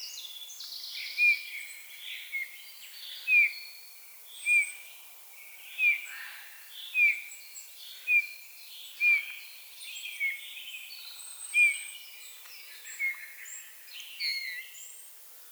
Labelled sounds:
Eurasian Bullfinch (Pyrrhula pyrrhula)